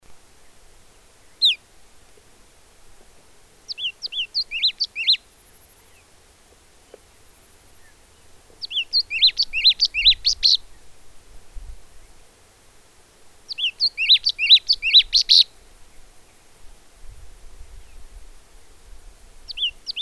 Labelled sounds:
Plumbeous Seedeater (Sporophila plumbea)
- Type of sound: call, song
- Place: Palmeiras Cerrado, Brazil
- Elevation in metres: 1200
- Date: 2020-08-31 09:00